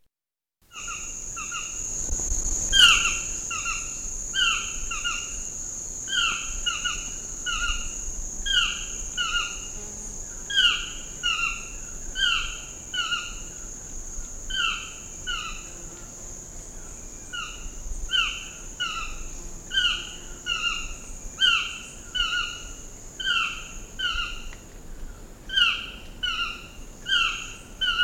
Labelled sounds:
Yellow-throated Toucan (Ramphastos ambiguus)
- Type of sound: song
- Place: Territorio Kofán, Ipiales, Nariño, Colombia
- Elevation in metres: 800